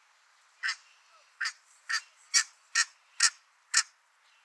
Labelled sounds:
Barnacle Goose (Branta leucopsis)
- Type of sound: alarm call, call
- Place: Neckarwiese (near Heidelberg), Karlsruhe, Baden-Württemberg, Germany
- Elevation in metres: 110
- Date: 2022-03-27 11:52